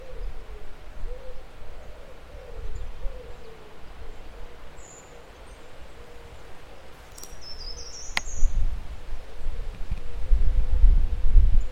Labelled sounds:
Short-toed Treecreeper (Certhia brachydactyla)
- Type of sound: call, song
- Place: Baix Camp (near Cambrils), Tarragona, Catalunya, Spain
- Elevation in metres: 0
- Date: 2020-06-08 09:00